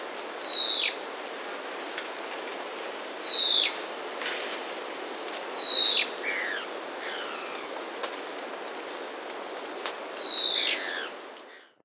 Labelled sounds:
Ocellated Antbird (Phaenostictus mcleannani)
- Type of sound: call
- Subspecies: mcleannani
- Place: Corregimiento de Cristóbal (near Colón), Colon, Colón Province, Panama
- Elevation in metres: 50
- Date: 2019-02-10 08:00
- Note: same birds as XC456620